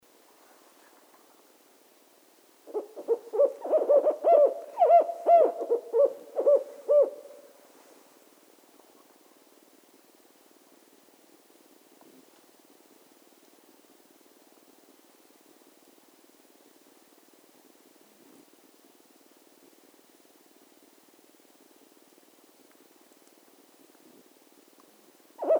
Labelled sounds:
Fulvous Owl (Strix fulvescens)
- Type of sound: song
- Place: Cerro San Felipe, Oaxaca, Mexico
- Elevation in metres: 2900
- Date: 2015-01-29 19:30
- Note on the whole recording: Response to playback (of XC96844) from a pair (same as in XC212649) perched about 8-15m up in pine-doug fir forest around opening. These birds were seen fairly well, and did seem to show mostly S. fulvescens characters (warm colors on sides of neck, at least one individual had buffy banding on wings, the other seemed whiter-banded). However I still am not confident that this is the species involved (as opposed to S. varia sartorii), and hope that more investigation will clear the matter up